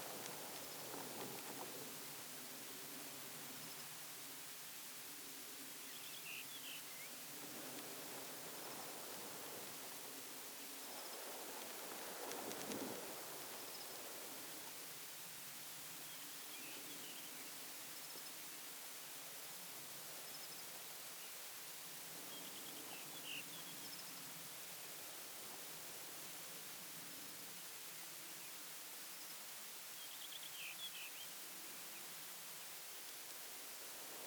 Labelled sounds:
Common Rock Thrush (Monticola saxatilis)
- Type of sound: song